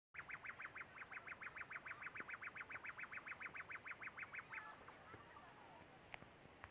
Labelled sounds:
Slender-tailed Nightjar (Caprimulgus clarus)
- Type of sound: song
- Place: Mandegee farm, oloitoktok, Kenya
- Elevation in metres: 1500
- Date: 2020-07-17 18:44